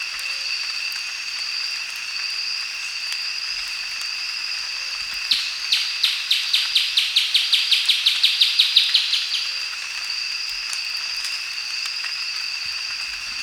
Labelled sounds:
Chestnut-rumped Woodcreeper (Xiphorhynchus pardalotus)
- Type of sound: call
- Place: Brownsberg Natuurpark, Brokopondo, Suriname
- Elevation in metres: 480
- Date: 2017-03-10 08:24
- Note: Initially a mystery bird. Bird calling from half-open interior of forest. When playbacked, a dark grey or black bird came out and vanished immediately. I am unsure whether or not this was the bird calling. Type of song/call suggests some species of antbird (Black-headed and Dusky Antbird were common in the vicinity), and I probably just overlooked what it was because it may have been another (less common?) type of call of a more or less common bird. Peter Boesman solved this 'mystery'. Thanks!